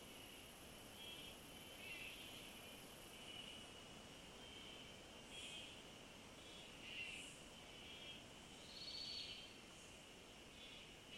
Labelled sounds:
Rufous Owl (Ninox rufa)